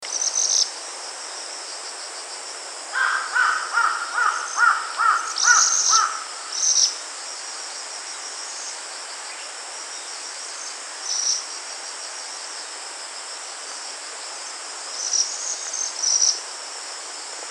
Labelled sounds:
Ryukyu Minivet (Pericrocotus tegimae)
- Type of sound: call
- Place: Oku area, Kunigami, Okinawa Prefecture, Japan
- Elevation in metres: 190
- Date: 2013-06-14 08:33
- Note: Calling from atop a high tree in deciduous forest